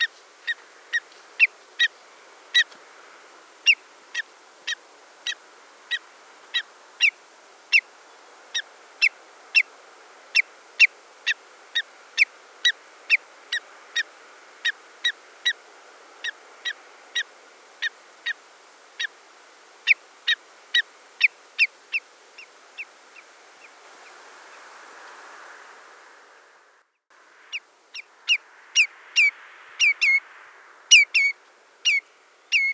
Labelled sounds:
Common Greenshank (Tringa nebularia)
- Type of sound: alarm call, call
- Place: Svandalen NR, Senja, Troms og Finnmark, Norway
- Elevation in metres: 260
- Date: 2020-07-04 08:00
- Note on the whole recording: Calling at Hooded crow, then at recordist